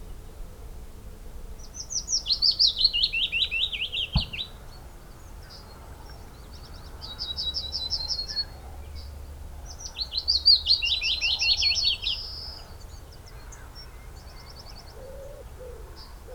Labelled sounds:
Willow Warbler (Phylloscopus trochilus)
- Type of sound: song